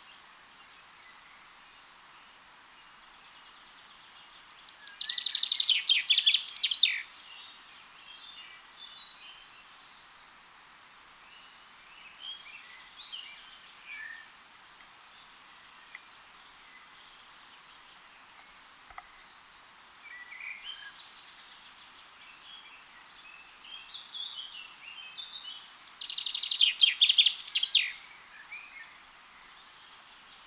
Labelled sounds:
Common Chaffinch (Fringilla coelebs)
- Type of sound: song